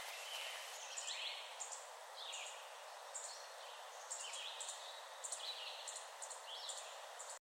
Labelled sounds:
Red-eyed Vireo (Vireo olivaceus)
- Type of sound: call
- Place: Grayling Township (near Grayling), Crawford County, Michigan, United States
- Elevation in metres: 380
- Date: 2019-06-23 15:00
- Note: Recorded filtered (DC content) and amplified Vireo series in old growth forest, Hartwick Pines State Park, MI